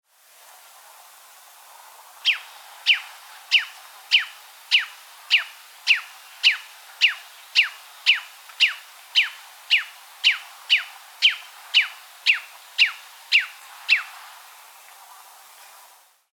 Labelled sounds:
Northern Puffback (Dryoscopus gambensis)
- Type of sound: call
- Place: Mgahinga National Park, Kisoro, Uganda
- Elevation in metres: 2400
- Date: 2015-02-24 10:40